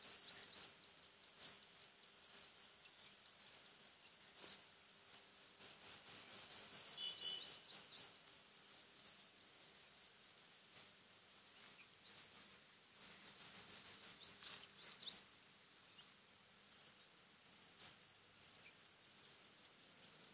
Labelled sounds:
Purple Sunbird (Cinnyris asiaticus)
- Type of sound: call
- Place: Bhusawal, Jalgaon, Maharashtra, India
- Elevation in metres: 220
- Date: 2016-10-02